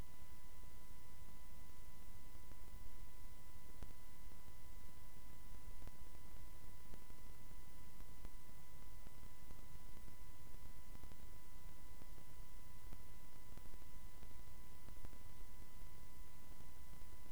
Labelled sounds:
Chorthippus binotatus
- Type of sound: calling song